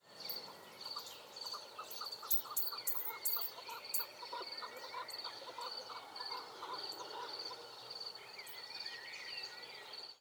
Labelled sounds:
Chukar Partridge (Alectoris chukar)
- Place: Uçhisar, Nevşehir Merkez, Nevşehir, Turkey
- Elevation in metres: 1300
- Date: 2022-06-09 06:30